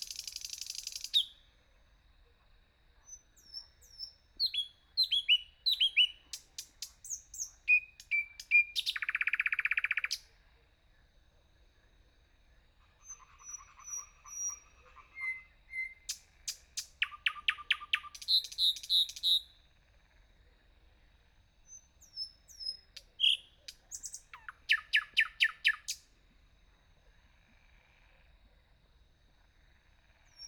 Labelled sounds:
Thrush Nightingale (Luscinia luscinia)
- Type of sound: song